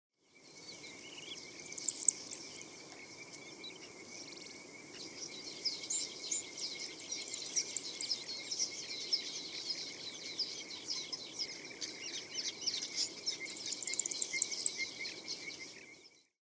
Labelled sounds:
Yellow Bishop (Euplectes capensis)
- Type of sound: song
- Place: West Coast NP, Langebaan, Western Cape, South Africa
- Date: 2017-09-25 08:00